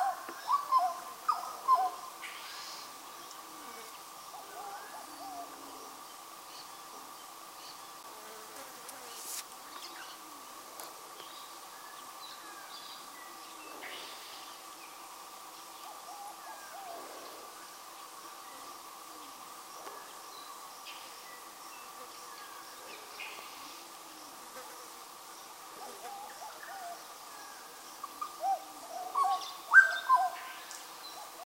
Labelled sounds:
Silver-backed Butcherbird (Cracticus argenteus)
- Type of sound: song